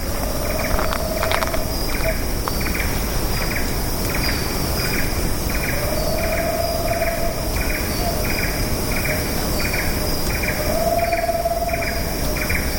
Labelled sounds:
Golden-whiskered Barbet (Psilopogon chrysopogon)
- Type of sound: call
- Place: Poring Hot Springs, Sabah, Borneo, Malaysia
- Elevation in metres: 460
- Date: 2012-11-30 17:25
- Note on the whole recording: Another individual singing in background. Lots of fruiting figs, lots of barbets